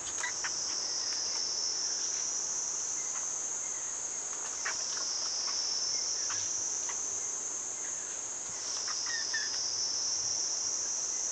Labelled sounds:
Hoary-throated Barwing (Actinodura nipalensis)